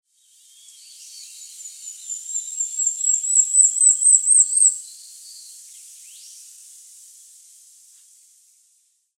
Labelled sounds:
Brown-capped Whitestart (Myioborus brunniceps)
- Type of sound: song
- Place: Villa General Belgrano, Cordoba, Argentina
- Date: 2002-12-30